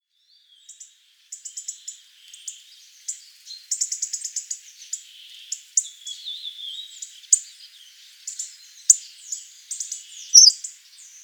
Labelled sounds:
Hawfinch (Coccothraustes coccothraustes)
- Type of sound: call, song
- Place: Staupshaugen, Levanger, Nord-Trøndelag, Norway
- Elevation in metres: 20
- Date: 2015-05-14 08:00